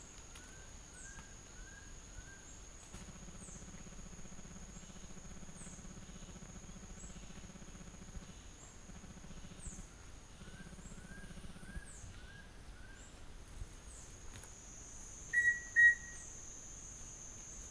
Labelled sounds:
Rufous-breasted Antthrush (Formicarius rufipectus)
- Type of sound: song